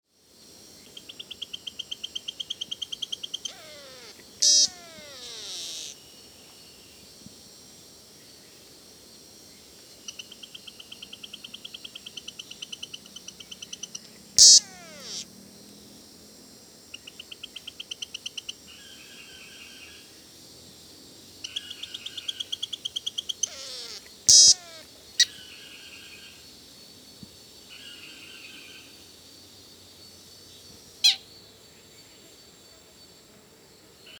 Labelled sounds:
Kinglet Manakin (Machaeropterus regulus)
- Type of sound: call, song
- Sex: male
- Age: adult
- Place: Uruçuca, Uruçuca, Bahia, Brazil
- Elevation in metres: 150
- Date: 2021-01-22 09:30